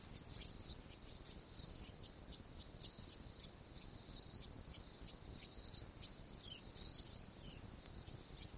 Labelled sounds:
Pin-tailed Whydah (Vidua macroura)
- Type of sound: song
- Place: Lake Chelekleka, Ethiopia
- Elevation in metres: 1900
- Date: 2013-08-05 18:30